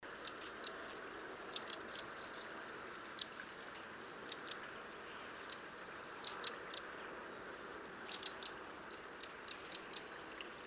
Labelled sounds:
Eurasian Wren (Troglodytes troglodytes)
- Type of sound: call
- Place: El Baix Llobregat (near Abrera), Barcelona, Catalunya, Spain
- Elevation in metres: 90
- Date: 2017-11-25 09:00